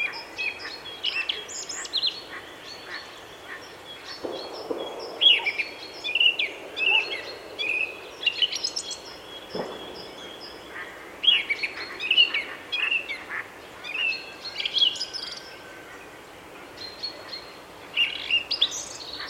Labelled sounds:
Song Thrush (Turdus philomelos)
- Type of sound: song